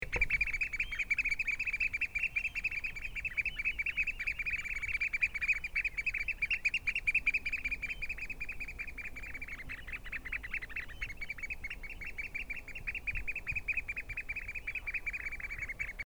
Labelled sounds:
Eurasian Oystercatcher (Haematopus ostralegus)
- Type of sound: call
- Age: adult
- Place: Shetland Islands, Scotland, United Kingdom
- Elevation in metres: 0
- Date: 2021-04-21 17:00
- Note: Piping display calls from two adults on shore